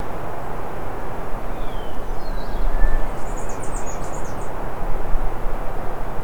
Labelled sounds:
Tyrian Metaltail (Metallura tyrianthina)
- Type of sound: flight call, song
- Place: Vereda Alfaro, San Mateo, Boyacá, Colombia
- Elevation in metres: 2900
- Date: 2019-07-06 8:00